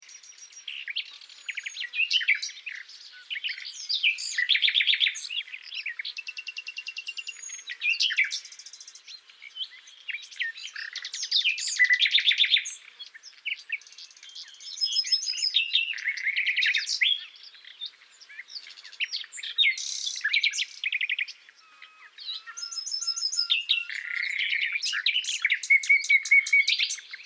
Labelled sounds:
Common Nightingale (Luscinia megarhynchos)
- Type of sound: song
- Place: Lesbos Prefecture (near Kalloni), North Aegean, Egeo, Greece
- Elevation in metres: 10
- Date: 2014-05-08 13:00